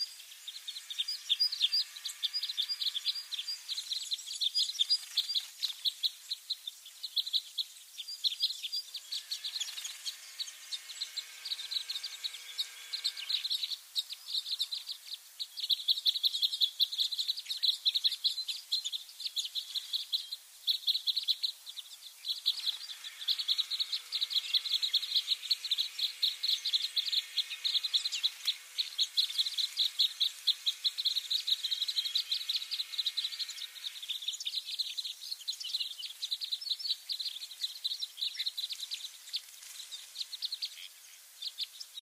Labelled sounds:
Red Crossbill (Loxia curvirostra)